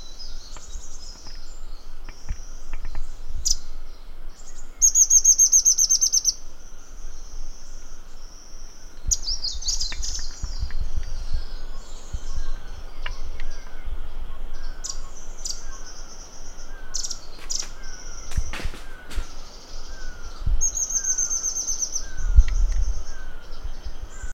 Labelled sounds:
Yellow-throated Fulvetta (Schoeniparus cinereus)